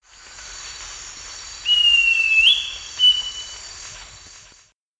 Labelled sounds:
Guianan Schiffornis (Schiffornis olivacea)
- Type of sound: song
- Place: BDFFP, Amazonas state, Brazil
- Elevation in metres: 110